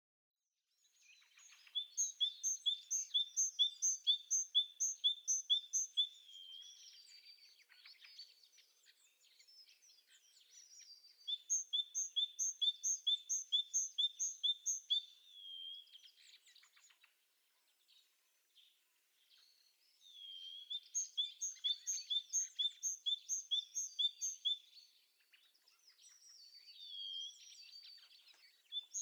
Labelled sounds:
Great Tit (Parus major)
- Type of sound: song
- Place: Helgøya, Ringsaker, Hedmark, Norway
- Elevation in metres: 280
- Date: 2016-05-04 05:25